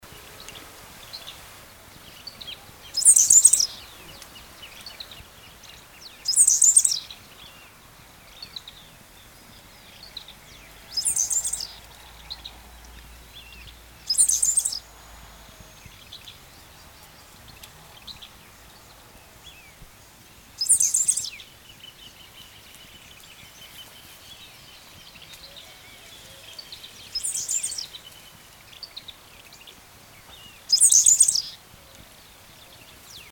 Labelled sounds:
Dull-colored Grassquit (Asemospiza obscura)
- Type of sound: song
- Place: Paraje La Juanita, Entre Ríos, Argentina
- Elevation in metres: 30
- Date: 2003-11-02